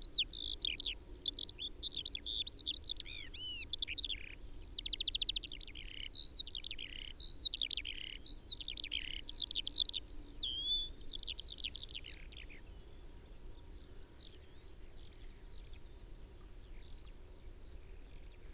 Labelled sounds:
Eurasian Skylark (Alauda arvensis)
- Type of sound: song